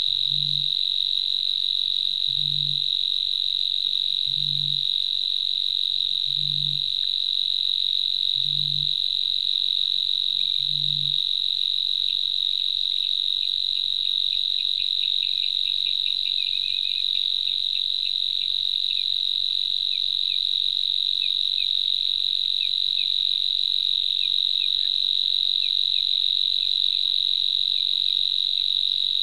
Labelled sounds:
Savi's Warbler (Locustella luscinioides)
- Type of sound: song